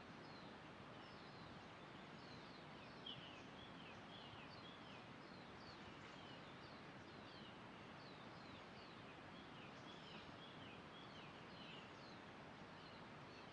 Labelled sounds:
White-throated Wren-Babbler (Napothera pasquieri)